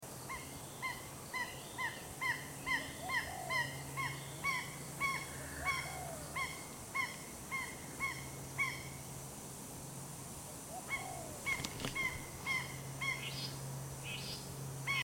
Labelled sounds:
Noisy Friarbird (Philemon corniculatus)
- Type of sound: call
- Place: Tweed Heads South, New South Wales, Australia
- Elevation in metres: 0
- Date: 2021-12-27 7:45
- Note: A bird calling from forest beside the mangroves